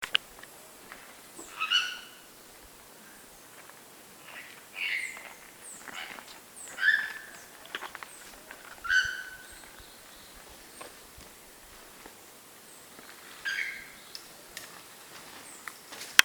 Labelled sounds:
Bare-throated Bellbird (Procnias nudicollis)
- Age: juvenile
- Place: Itatiaia National Park (near Itamonte), Itamonte, Minas Gerais, Brazil
- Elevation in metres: 1800
- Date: 2014-11-22 09:53
- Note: Juvenile learning to sing